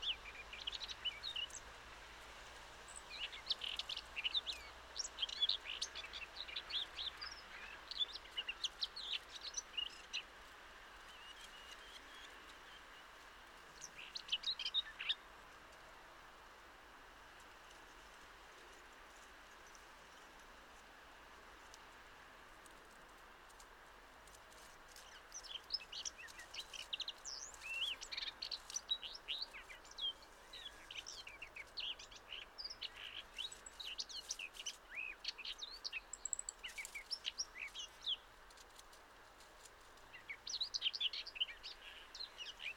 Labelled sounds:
Common Whitethroat (Curruca communis)
- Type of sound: subsong
- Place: Sausset Park (near Aulnay-sous-Bois), Seine-Saint-Denis, Île-de-France, France
- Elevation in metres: 70
- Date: 2022-04-20 17:30
- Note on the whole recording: wildtronics mono amplified tascam dr05 gray cap, white throat, chesnut color back and clear legs